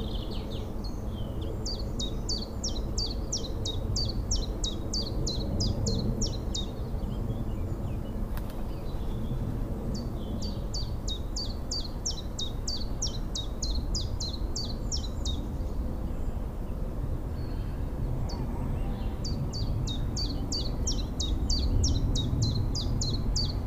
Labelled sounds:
Common Chiffchaff (Phylloscopus collybita)
- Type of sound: song